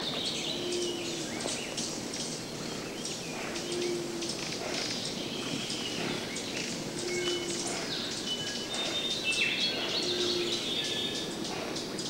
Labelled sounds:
White-faced Quail-Dove (Zentrygon albifacies)
- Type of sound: song
- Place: Lagos de Montebello, Chiapas, Mexico
- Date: 2003-04-12 08:30
- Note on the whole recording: ID certainty 100%. (Archiv. tape 166 side A track 3 seq. A)